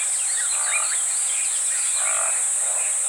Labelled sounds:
White-necked Raven (Corvus albicollis)
- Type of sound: call
- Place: Udekwa Ranger post, Udzungwa mts, Tanzania
- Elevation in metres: 1449
- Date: 2018-10-31 06:06